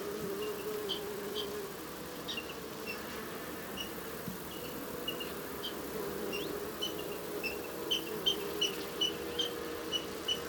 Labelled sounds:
Water Rail (Rallus aquaticus)
- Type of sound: call